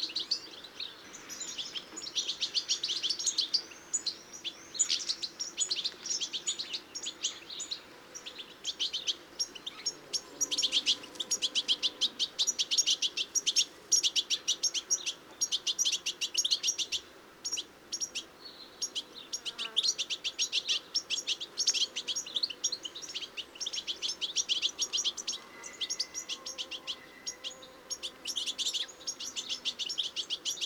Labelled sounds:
European Goldfinch (Carduelis carduelis)
- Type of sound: begging call